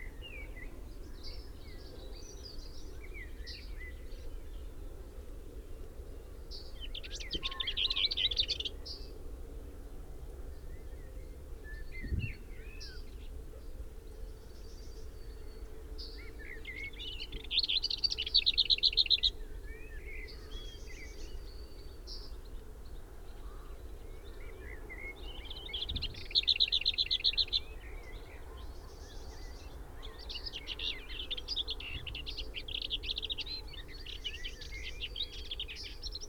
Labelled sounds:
Lesser Whitethroat (Curruca curruca)
- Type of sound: song